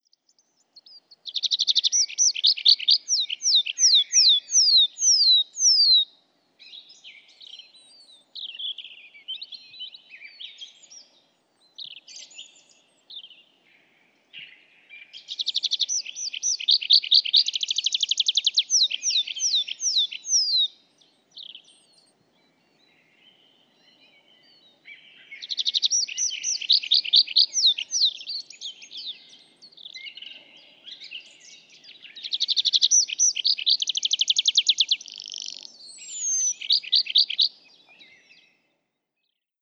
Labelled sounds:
Tree Pipit (Anthus trivialis)
- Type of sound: song
- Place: Umeå stad, Västerbottens län, Sweden
- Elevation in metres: 10
- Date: 2021-05-09 08:00